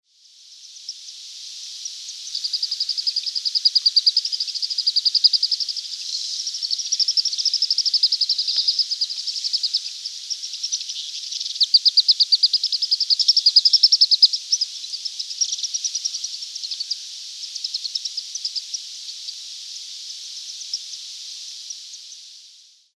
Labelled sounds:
Buff-winged Cinclodes (Cinclodes fuscus)
- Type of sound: song
- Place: PN Puyehue, X Region, Chile
- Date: 1999-11-11